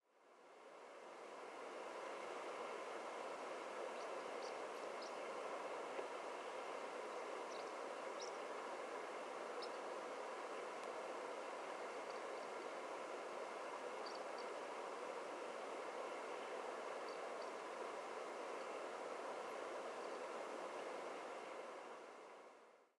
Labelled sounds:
Eurasian Woodcock (Scolopax rusticola)
- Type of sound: flight call, nocturnal flight call
- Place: Landsort, Nynäshamn Municipality, Stockholms län, Sweden
- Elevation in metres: 10
- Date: 2022-05-13 23:00
- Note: Atypical call